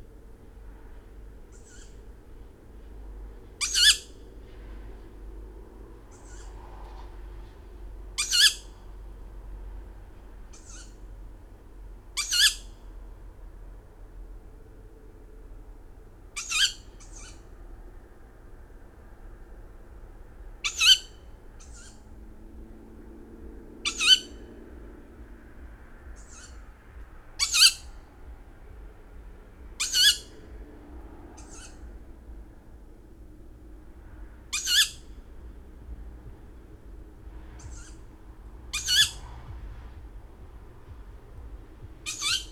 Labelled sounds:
Tawny Owl (Strix aluco)
- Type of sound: call